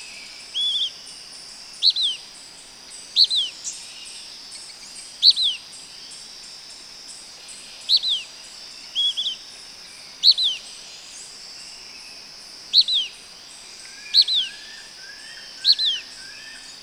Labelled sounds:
Blackish Pewee (Contopus nigrescens)
- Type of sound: dawn song